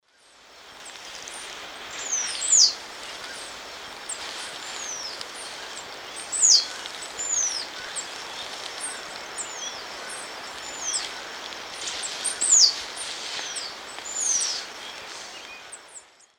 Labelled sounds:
Yellow-throated Tanager (Iridosornis analis)
- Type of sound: song
- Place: Zamora-Chinchipe: lower Loja-Zamora road, Ecuador
- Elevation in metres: 1700